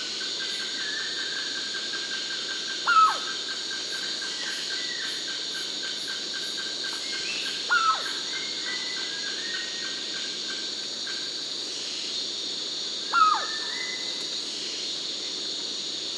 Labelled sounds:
Bornean Banded Pitta (Hydrornis schwaneri)
- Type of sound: song